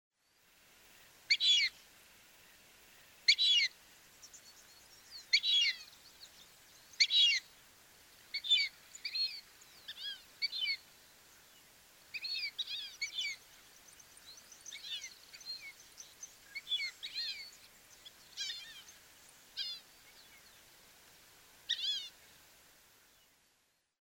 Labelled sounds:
Fulvous Whistling Duck (Dendrocygna bicolor)
- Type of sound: song
- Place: Laguna La Reconquista (cerca canal 16), SW de Saladillo, Buenos Aires, Argentina
- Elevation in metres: 45